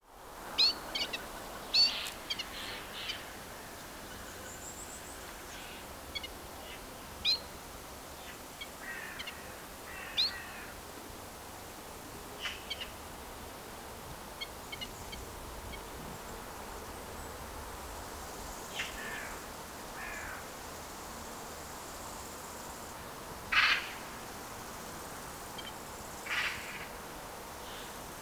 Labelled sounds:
Citril Finch (Carduelis citrinella)
- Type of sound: call
- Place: Labarthe-Bleys, Tarn, Languedoc-Roussillon Midi-Pyrénées, France
- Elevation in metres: 160
- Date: 2016-11-27 12:30